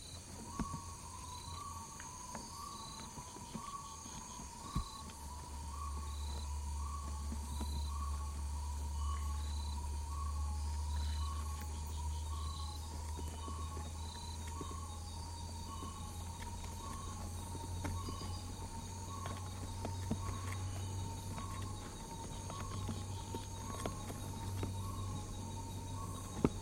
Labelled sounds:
Starred Wood Quail (Odontophorus stellatus)
- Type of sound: song
- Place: Feijó, Acre, Brazil
- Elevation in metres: 220
- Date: 2017-08-12 18:20